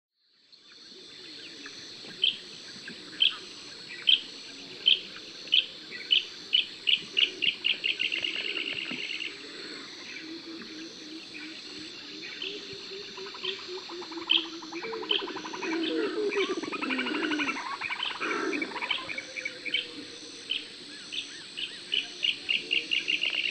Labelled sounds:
White-winged Swamp Warbler (Bradypterus carpalis)
- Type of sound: song
- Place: Lake Mweru around Chabilikila, Luapula province, Zambia
- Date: 2016-09-18 06:00